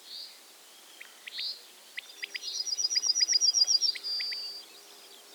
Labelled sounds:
Common Quail (Coturnix coturnix)
- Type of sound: song
- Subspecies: coturnix
- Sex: male
- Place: Bone Hill, Pilling, Fylde, Lancashire, England, United Kingdom
- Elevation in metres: 0
- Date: 2020-06-15 20:30